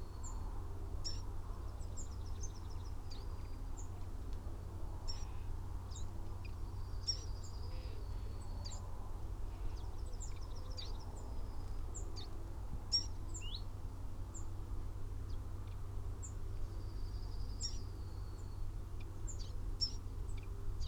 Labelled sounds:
Common Chiffchaff (Phylloscopus collybita)